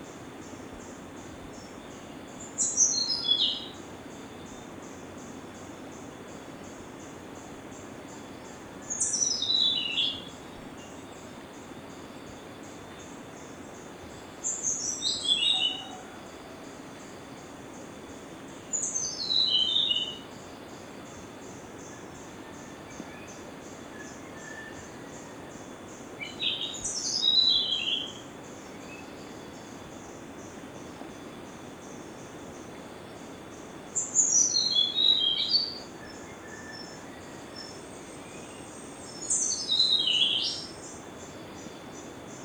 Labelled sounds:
Fulvous-chested Jungle Flycatcher (Cyornis olivaceus)
- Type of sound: song